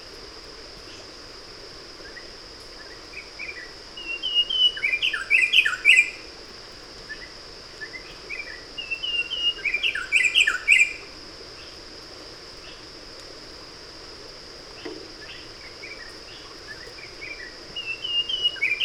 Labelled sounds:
White-browed Robin-Chat (Cossypha heuglini)
- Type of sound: song